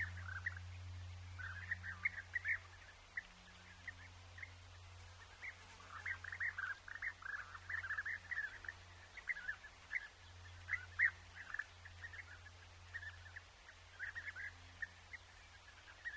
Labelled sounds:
European Bee-eater (Merops apiaster)